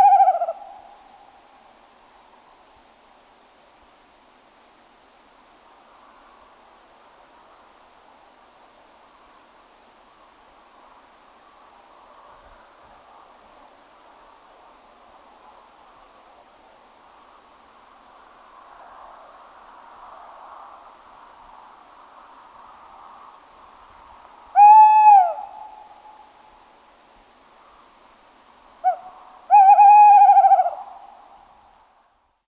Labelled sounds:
Tawny Owl (Strix aluco)
- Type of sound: song